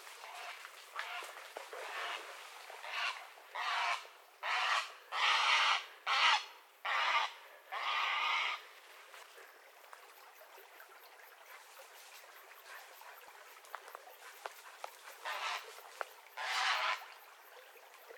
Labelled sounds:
Grey Heron (Ardea cinerea)
- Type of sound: alarm call
- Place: Buros, Pyrénées-Atlantiques, Nouvelle-Aquitaine, France
- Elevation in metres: 200
- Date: 2020-06-30 16:30